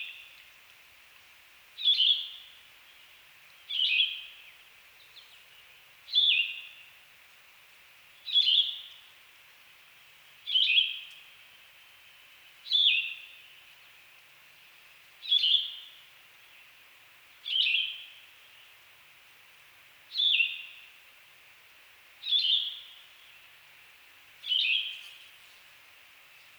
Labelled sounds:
Yellow-throated Vireo (Vireo flavifrons)
- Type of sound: song